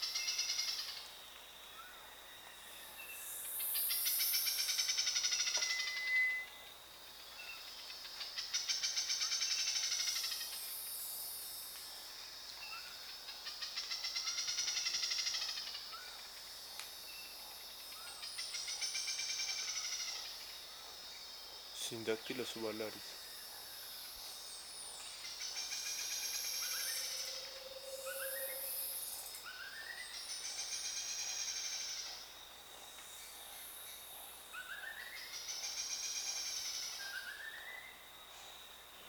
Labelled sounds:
Lineated Foliage-gleaner (Syndactyla subalaris)